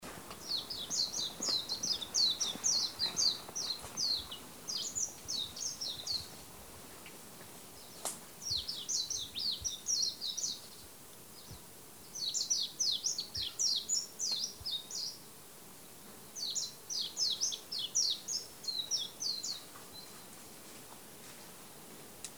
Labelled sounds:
Warbling White-eye (Zosterops japonicus)
- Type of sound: call, song
- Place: Alaka'i Swamp trail, Kaua'i, Hawaii, United States
- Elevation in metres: 1220
- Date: 2007-03-21 12:45